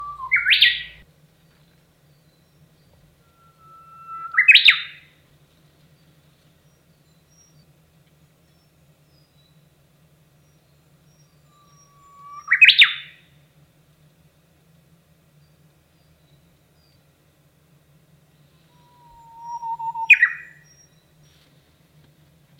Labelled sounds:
Japanese Bush Warbler (Horornis diphone)
- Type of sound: song
- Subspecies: cantans
- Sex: male
- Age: adult
- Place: Forest west of Lake Onneto, near Nemuro, Hokkaido, Japan
- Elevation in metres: 40
- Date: 2019-06-05 08:55
- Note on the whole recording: The commoner song, a ‘type one’ song, is an explosive call last ¾ of second that starts with a low grade whistle and then explodes into a loud whistle. It is repeated 5-8 seconds part. Kennerley (2010) describes it as “wuuuuuuuuweeuweechu”. But there is much minor variation in the structure in the same bird and between birds (seen on detailed sonogram and waveform)